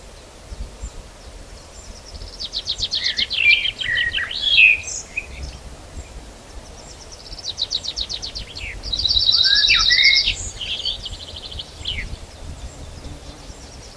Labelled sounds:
Cirl Bunting (Emberiza cirlus)
- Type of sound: song